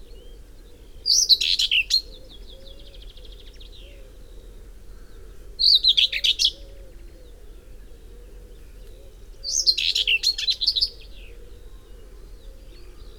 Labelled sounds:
Common Whitethroat (Curruca communis)
- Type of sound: song